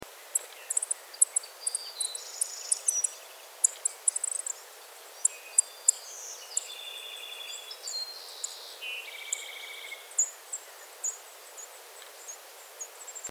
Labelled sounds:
Chipping Sparrow (Spizella passerina)
- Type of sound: call
- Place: Hovenweep Canyon, Montezuma County, Colorado, United States
- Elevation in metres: 2000
- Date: 2007-01-04 07:43
- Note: calls from perched bird in the begining, flight calls at end